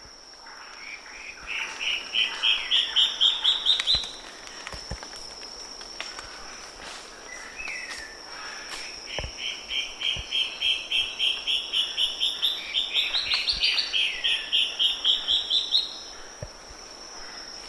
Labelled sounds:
Saturnine Antshrike (Thamnomanes saturninus)
- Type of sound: song
- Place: Colniza, Mato Grosso, Brazil
- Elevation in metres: 110
- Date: 2016-06-29 06:30